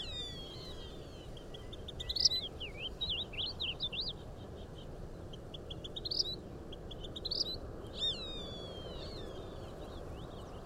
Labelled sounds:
Vermilion Flycatcher (Pyrocephalus obscurus)
- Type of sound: song